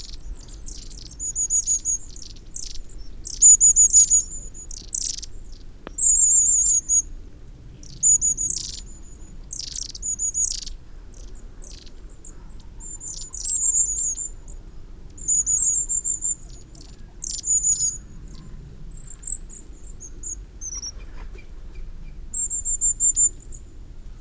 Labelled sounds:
Long-tailed Tit (Aegithalos caudatus)
- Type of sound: call